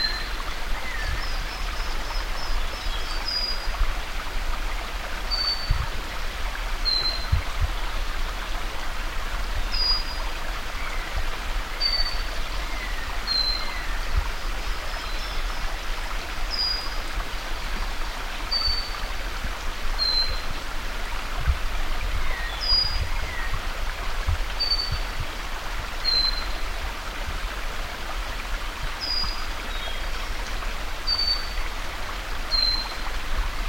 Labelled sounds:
Pygmy Cupwing (Pnoepyga pusilla)
- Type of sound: song